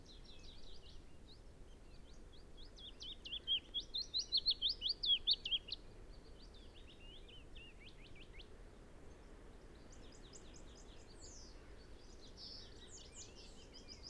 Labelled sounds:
Willow Warbler (Phylloscopus trochilus)
- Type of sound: call, song
- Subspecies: trochilus
- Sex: male
- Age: adult
- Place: Ryedale District, (near West Lutton), North Yorkshire, England, United Kingdom
- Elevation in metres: 100
- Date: 2022-04-16 06:59